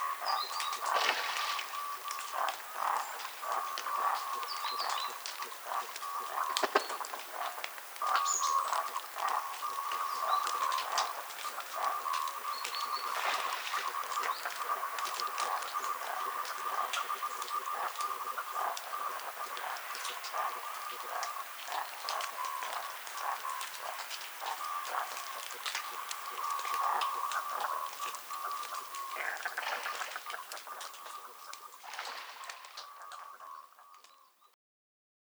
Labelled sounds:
Common Merganser (Mergus merganser)